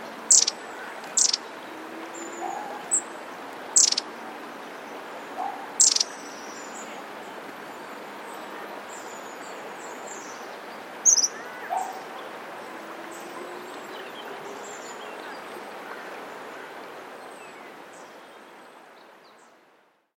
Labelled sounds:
Long-tailed Tit (Aegithalos caudatus)